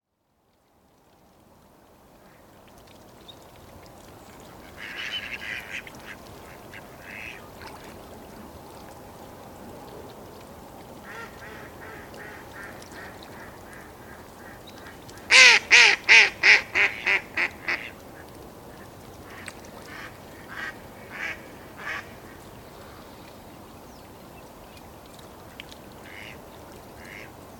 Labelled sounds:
Mallard (Anas platyrhynchos)
- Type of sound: call
- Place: Sentina Natural Regional Reserve, San Benedetto del Tronto, AP, Italy
- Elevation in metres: 0
- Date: 2021-12-31 11:30